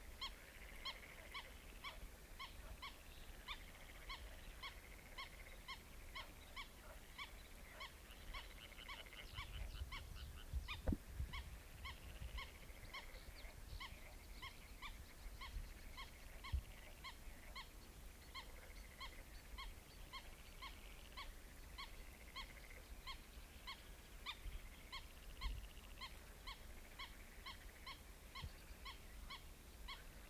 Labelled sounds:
Black-winged Stilt (Himantopus himantopus)
- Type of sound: call